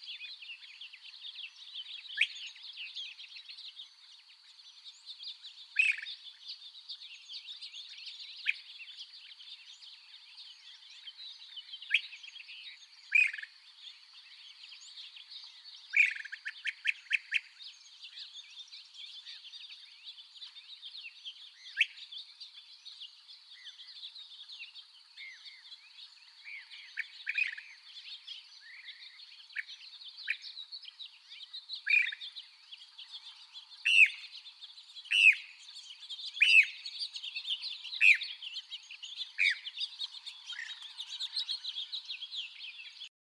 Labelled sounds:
Brown-crested Flycatcher (Myiarchus tyrannulus)
- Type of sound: call